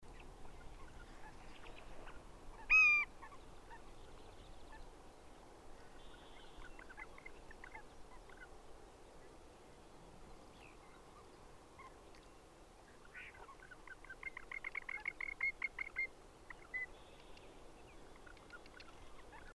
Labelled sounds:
Willet (Tringa semipalmata)
- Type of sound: call
- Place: Delmarva Peninsula (near Chincoteague), Accomack County, Virginia, United States
- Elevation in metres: 0
- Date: 2021-05-07 08:17